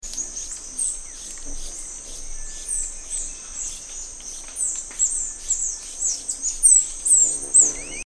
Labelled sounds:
Reddish Hermit (Phaethornis ruber)
- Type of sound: canto
- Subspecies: ruber
- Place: Abunã - Transecto 09 - ME, Porto Velho-RO, Rondônia, Brazil
- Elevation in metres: 140
- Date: 2015-11-04 10:35